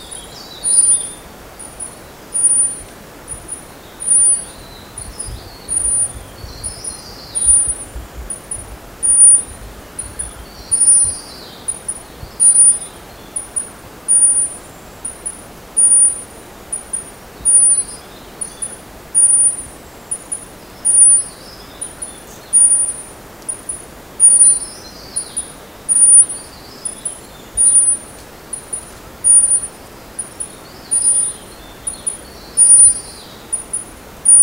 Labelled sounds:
Bornean Stubtail (Urosphena whiteheadi)
- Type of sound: song